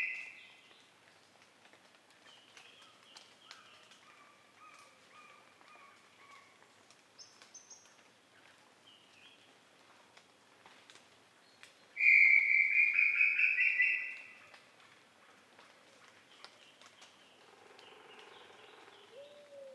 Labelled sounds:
Brown Tinamou (Crypturellus obsoletus)